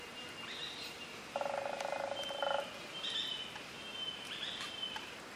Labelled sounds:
Yellow-fronted Woodpecker (Melanerpes flavifrons)
- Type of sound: drumming, song
- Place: Fazenda São Miguel, Itajá, Goiás, Brazil
- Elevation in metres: 550
- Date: 2023-10-21 9:54